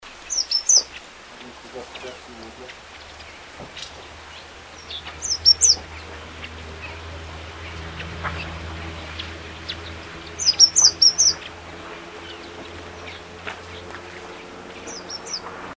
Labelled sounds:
Ashy-throated Warbler (Phylloscopus maculipennis)
- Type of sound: song
- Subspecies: maculipennis
- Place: Tingtibi, Zhemgang, Bhutan
- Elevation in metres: 850
- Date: 2012-11-13 10:00